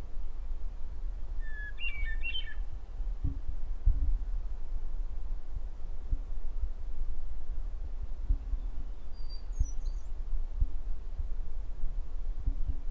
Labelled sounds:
Hermit Thrush (Catharus guttatus)
- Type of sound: song